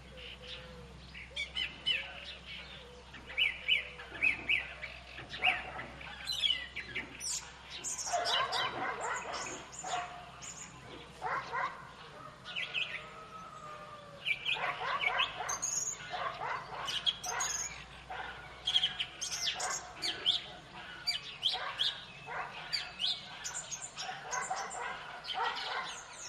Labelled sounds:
Song Thrush (Turdus philomelos)
- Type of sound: song